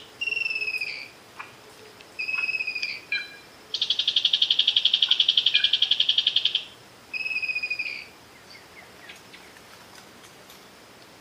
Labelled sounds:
'Maranhao-Piaui' Pygmy Tyrant (Myiornis sp)
- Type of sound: song
- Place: Caxias, Maranhão, Brazil
- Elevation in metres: 110
- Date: 2011-10-08 10:30
- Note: Guia Thiago Rodrigues